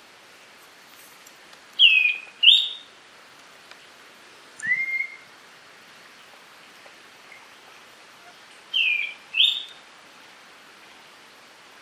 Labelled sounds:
Greenish Schiffornis (Schiffornis virescens)
- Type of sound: call
- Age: adult
- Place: Alto Paraíso de Goiás, Alto Paraíso de Goiás, Goiás, Brazil
- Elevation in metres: 1200
- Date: 2021-06-22 11:14